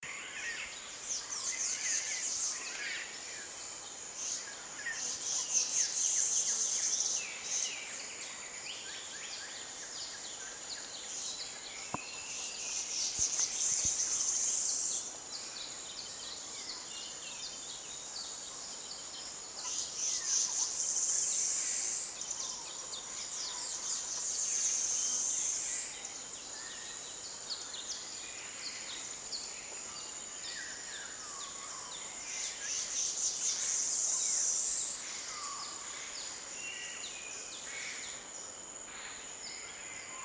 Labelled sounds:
Principe Weaver (Ploceus princeps)
- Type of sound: song
- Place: Santo António, Pagué, Príncipe, Sao Tome
- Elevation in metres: 170
- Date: 2016-07-17 17:02
- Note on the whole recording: Nova Cuba trail near the "city" of Santo Antonio